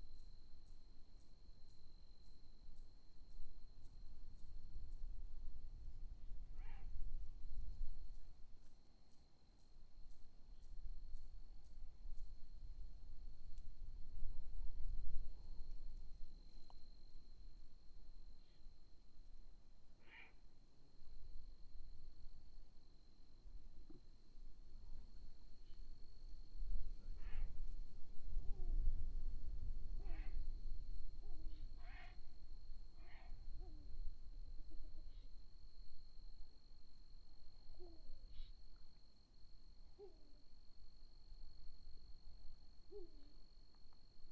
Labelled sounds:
Pharaoh Eagle-Owl (Bubo ascalaphus)